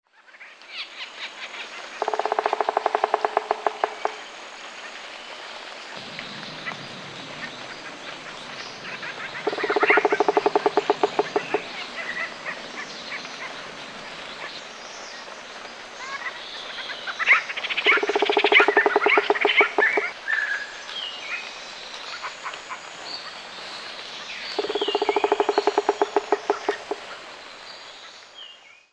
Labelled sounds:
Rufous Woodpecker (Micropternus brachyurus)
- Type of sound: song
- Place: Digboi, Assam, India
- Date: 2007-04-04